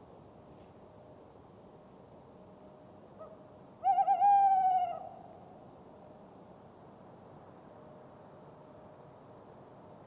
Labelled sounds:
Tawny Owl (Strix aluco)
- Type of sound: song